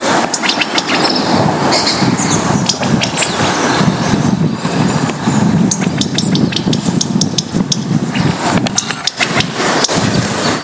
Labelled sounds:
California Quail (Callipepla californica)
- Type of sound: alarm call
- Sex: female
- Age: juvenile
- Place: Carmel, Monterey, California, United States
- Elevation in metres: 30
- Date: 2013-06-13 15:30